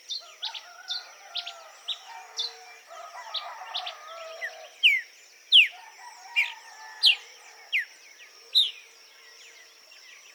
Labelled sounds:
Streaked Saltator (Saltator striatipectus)
- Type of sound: song